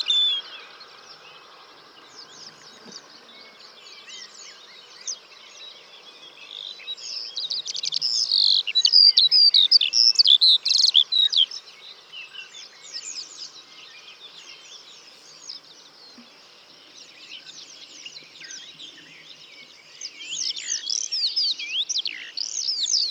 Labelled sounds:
Eurasian Skylark (Alauda arvensis)
- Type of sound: song